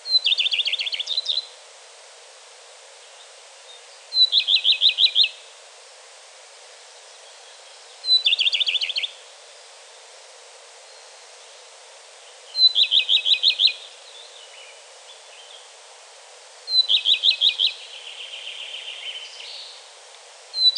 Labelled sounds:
Common Redstart (Phoenicurus phoenicurus)
- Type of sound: song